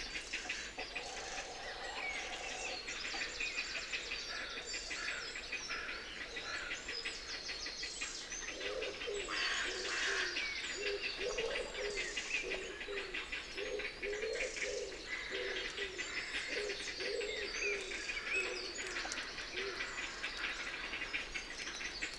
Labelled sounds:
Grey Heron (Ardea cinerea)